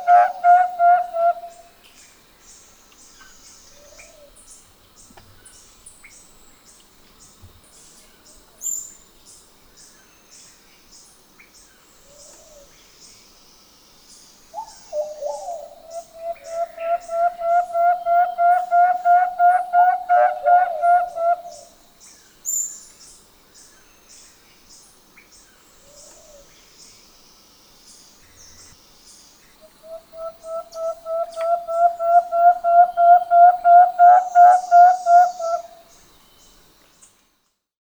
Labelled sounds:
Plain-backed Antpitta (Grallaria haplonota)
- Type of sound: song